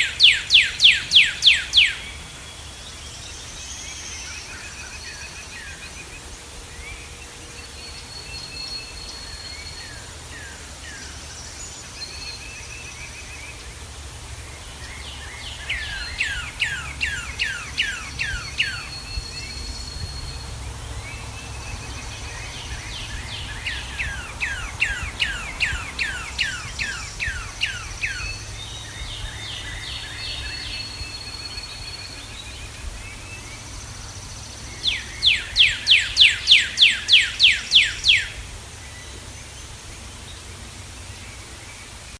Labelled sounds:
Northern Cardinal (Cardinalis cardinalis)
- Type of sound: song